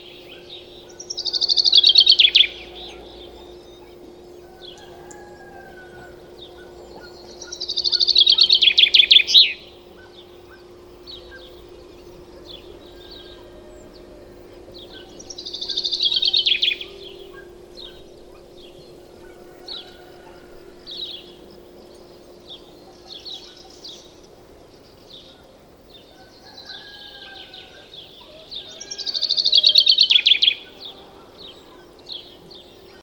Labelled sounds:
Common Chaffinch (Fringilla coelebs)
- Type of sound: song